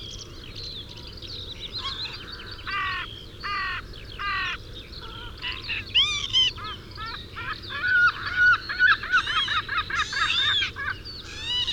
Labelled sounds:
Northern Lapwing (Vanellus vanellus)